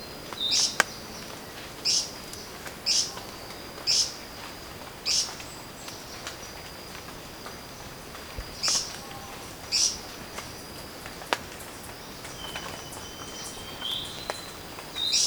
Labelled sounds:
White-whiskered Hermit (Phaethornis yaruqui)
- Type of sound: song